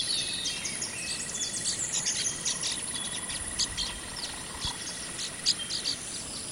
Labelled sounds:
Bronze Mannikin (Spermestes cucullata)
- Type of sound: call
- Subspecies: cucullata
- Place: Parc National du Banco, Ivory Coast
- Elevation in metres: 30
- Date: 2016-07-01 10:00
- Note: A few birds near ponds